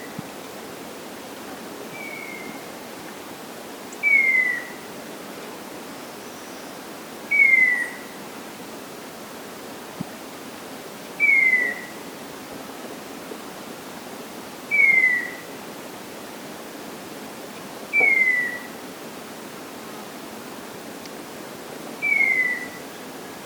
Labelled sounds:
Rufous-faced Antpitta (Grallaria erythrotis)
- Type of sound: call